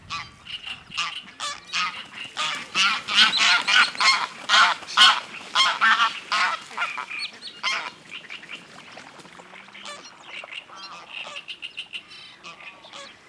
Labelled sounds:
Greylag Goose (Anser anser)
- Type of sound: call, flight call
- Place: Jurilovca, Jurilovca, Tulcea, Romania
- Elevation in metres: 0
- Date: 2023-07-03 10:00
- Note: Muddy shore of small liman with reed bed. 2 adults with 1 juvenile. Birds calling just after taking off. No edit